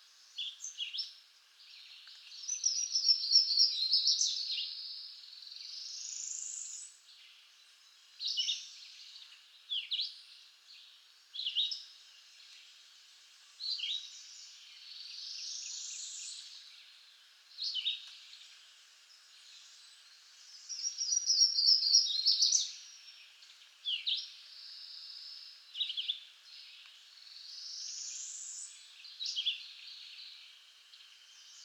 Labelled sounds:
Yellow-throated Warbler (Setophaga dominica)
- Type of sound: song